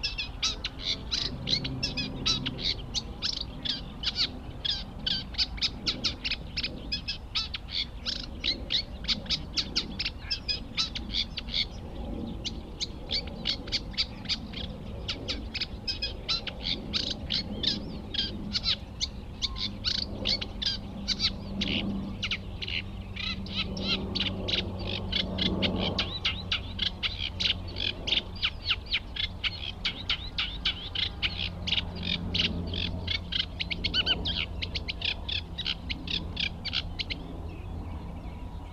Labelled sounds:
Eurasian Reed Warbler (Acrocephalus scirpaceus)
- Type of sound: song